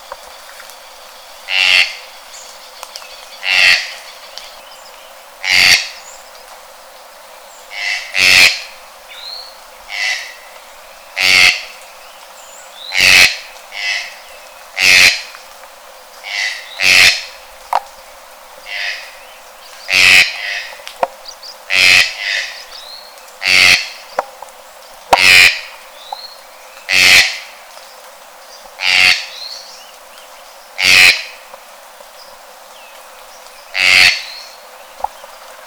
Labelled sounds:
Green-billed Toucan (Ramphastos dicolorus)
- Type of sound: song